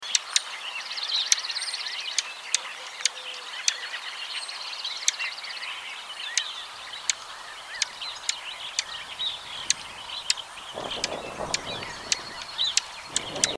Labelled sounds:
Dark-eyed Junco (Junco hyemalis)
- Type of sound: call
- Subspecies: caniceps
- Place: Pinon, Chaffee Co, Colorado, United States
- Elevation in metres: 2300
- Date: 2015-04-20 12:09